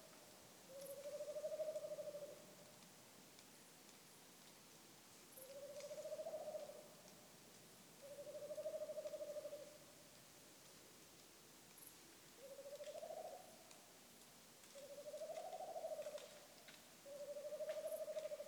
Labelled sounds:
Tawny Owl (Strix aluco)
- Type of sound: song